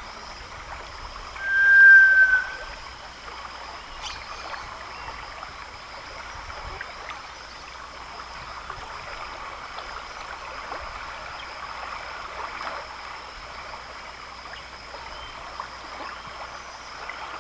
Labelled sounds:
Sunbittern (Eurypyga helias)
- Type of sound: song